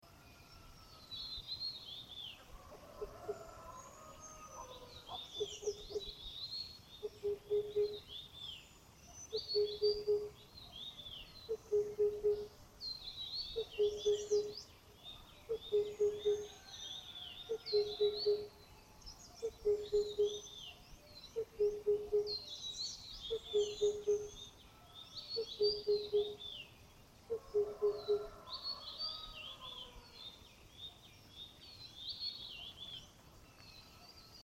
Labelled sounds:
Himalayan Cuckoo (Cuculus saturatus)
- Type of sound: call, song
- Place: Yuksom, West Sikkim, Sikkim, India
- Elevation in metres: 1600
- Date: 2016-04-10 07:30